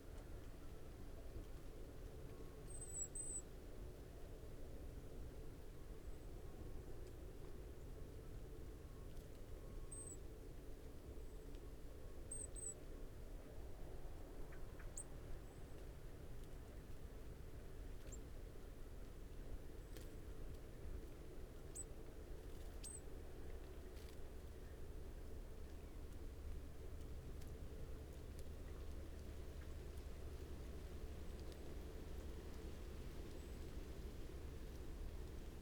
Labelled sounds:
Eurasian Blue Tit (Cyanistes caeruleus)
- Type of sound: call